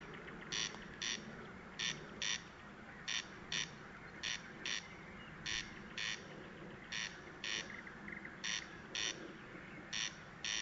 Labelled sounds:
Corn Crake (Crex crex)
- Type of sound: song
- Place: Novocheboksarsk, gorod Novocheboksarsk, Chuvashia, Russian Federation
- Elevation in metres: 60
- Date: 2013-05-11 11:30